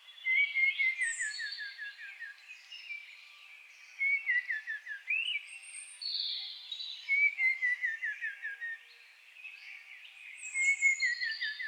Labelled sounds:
Mistle Thrush (Turdus viscivorus)